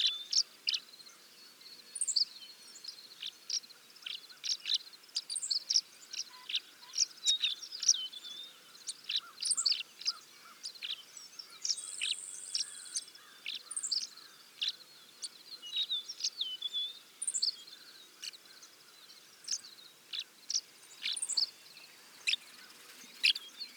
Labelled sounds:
Tree Swallow (Tachycineta bicolor)
- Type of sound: call